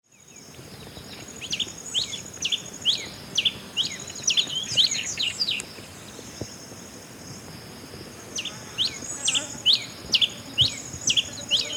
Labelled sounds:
Red Pileated Finch (Coryphospingus cucullatus)
- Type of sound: song
- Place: Jujuy: 6.3 km NW of El Bananal, Argentina
- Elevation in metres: 650
- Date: 2000-02-22 10:15